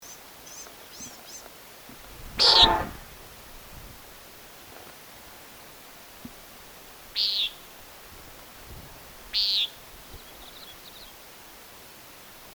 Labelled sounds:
Common Nighthawk (Chordeiles minor)
- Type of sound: call, flight call
- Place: Lincoln County, Nevada, United States
- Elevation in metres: 1900
- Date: 2018-06-09 06:30
- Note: Flying about 150ft above Pinyon-juniper woodland, calls and wing woosh after being flushed from day roost